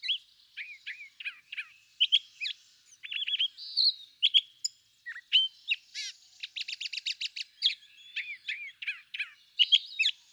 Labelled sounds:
Ocellated Thrasher (Toxostoma ocellatum)